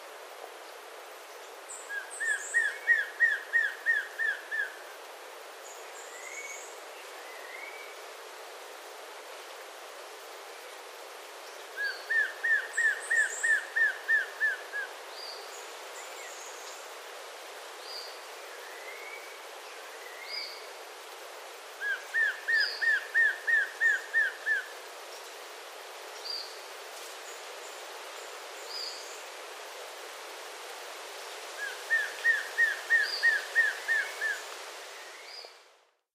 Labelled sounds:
White-bearded Antshrike (Biatas nigropectus)
- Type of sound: song
- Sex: male
- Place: Parque do Zizo, Sao Paulo State, Brazil
- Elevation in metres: 700
- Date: 2016-09-07 16:00